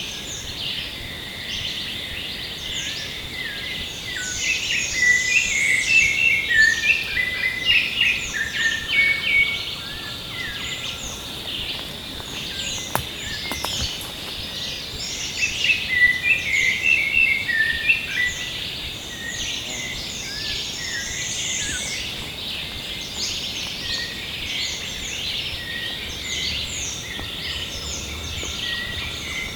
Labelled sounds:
Rufous-bellied Thrush (Turdus rufiventris)
- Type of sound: song